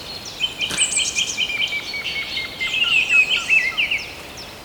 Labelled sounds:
Grey-headed Woodpecker (Picus canus)
- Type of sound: song
- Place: Arrondissement de Montbard (near Villiers-le-Duc), Côte-d'Or, Bourgogne-Franche-Comté, France
- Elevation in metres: 280
- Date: 2022-03-15 09:13
- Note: Two birds apparently, which I did not get on the field Same bird(s) as XC710232 Normalized at -3 dB